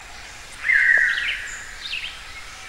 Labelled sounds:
Rufous Piha (Lipaugus unirufus)
- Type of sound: call
- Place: Bonampak, Chiapas, Mexico
- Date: 2003-04-11 09:00
- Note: ID certainty 80%. (Archiv. tape 164 side A track 11 seq. C)